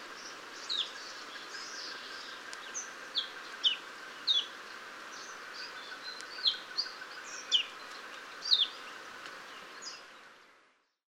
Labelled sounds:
Anchieta's Sunbird (Anthreptes anchietae)
- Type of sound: song